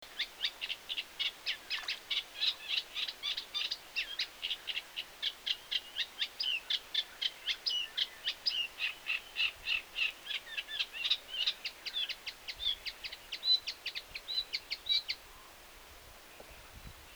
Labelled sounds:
Eurasian Reed Warbler (Acrocephalus scirpaceus)
- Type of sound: song
- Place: Balatonlelle, Fonyódi, Somogy County, Hungary
- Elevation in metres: 5
- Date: 2018-05-21 11:30